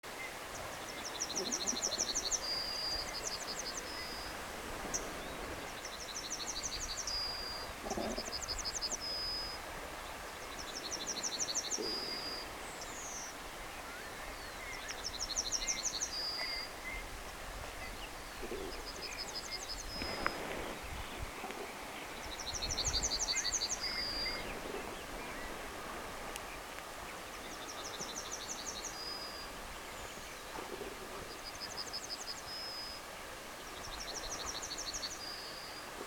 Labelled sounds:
Yellowhammer (Emberiza citrinella)
- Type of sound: song
- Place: Alatyrsky District, Chuvash Republic, Russian Federation
- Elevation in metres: 120
- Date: 2021-04-07 07:30